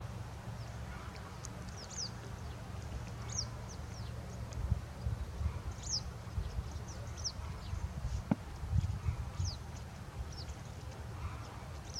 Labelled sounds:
Western Yellow Wagtail (Motacilla flava)
- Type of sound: flight call
- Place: Mungialdea (near Iturribaltzaga), Bizkaia, Euskadi, Spain
- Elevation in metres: 60
- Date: 2023-09-18 10:30